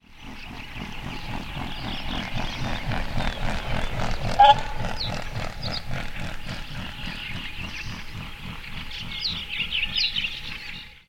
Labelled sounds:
Whooper Swan (Cygnus cygnus)
- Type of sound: flight call
- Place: Äänekoski, Central Finland, Finland
- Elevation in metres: 110
- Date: 2009-05-22 06:00